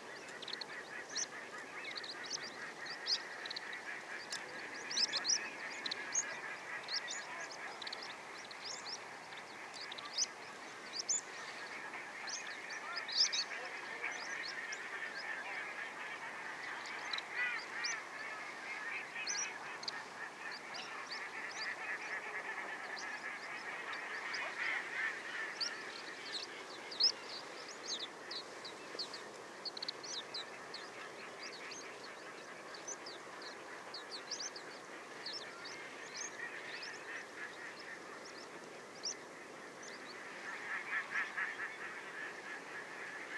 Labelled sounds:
Lapland Longspur (Calcarius lapponicus)